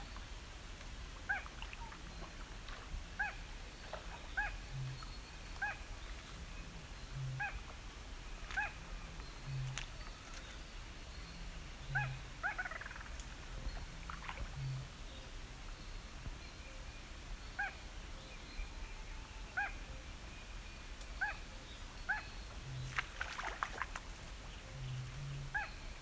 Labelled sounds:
Little Crake (Zapornia parva)
- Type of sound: song